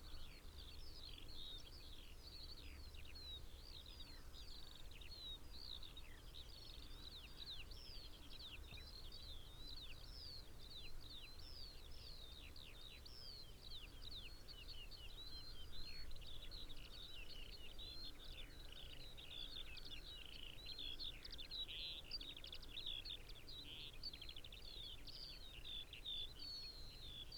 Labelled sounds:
Eurasian Skylark (Alauda arvensis)
- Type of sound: song